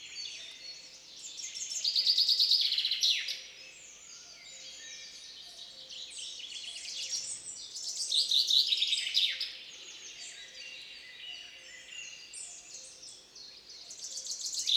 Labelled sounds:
Common Chaffinch (Fringilla coelebs)
- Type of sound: song